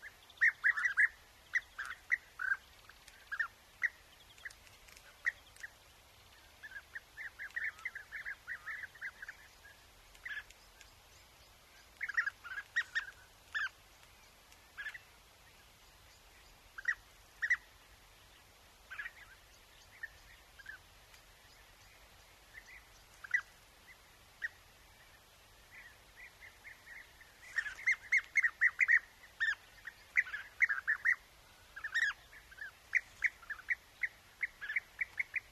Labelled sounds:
European Bee-eater (Merops apiaster)